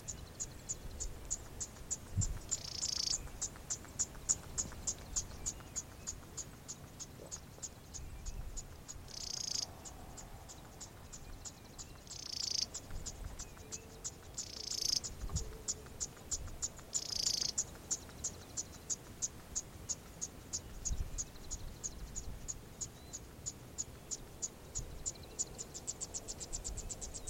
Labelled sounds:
Winding Cisticola (Cisticola marginatus)
- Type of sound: song
- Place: Nairobi, Nairobi, Kenya
- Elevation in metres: 1600
- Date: 2015-05-31 15:30
- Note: Pectoral-Patch Cisticola (tsip..tsip..tsip...) in forground with Stout Cisticola calling